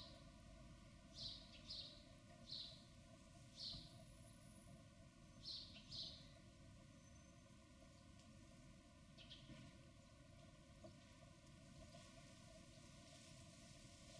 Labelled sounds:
House Sparrow (Passer domesticus)